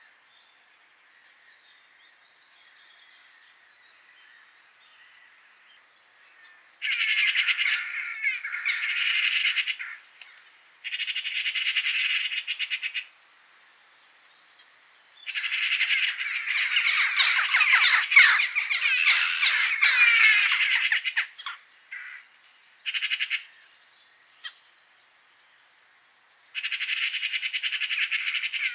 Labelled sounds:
Eurasian Magpie (Pica pica)
- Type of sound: alarm call
- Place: Bernissart, Hainaut, Wallonie, Belgium
- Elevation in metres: 20
- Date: 2020-03-09 09:30